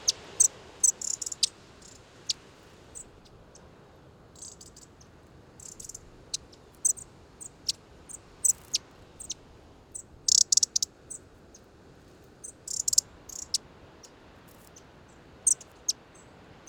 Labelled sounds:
Black-throated Bushtit (Aegithalos concinnus)
- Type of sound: call